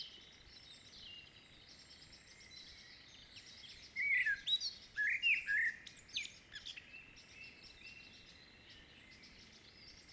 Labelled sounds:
Common Blackbird (Turdus merula)
- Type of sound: song